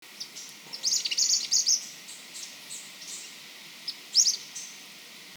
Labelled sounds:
Sao Paulo Tyrannulet (Phylloscartes paulista)
- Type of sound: call, song
- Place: São Miguel Arcanjo, São Paulo, Brazil
- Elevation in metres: 800
- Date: 2020-06-18 06:30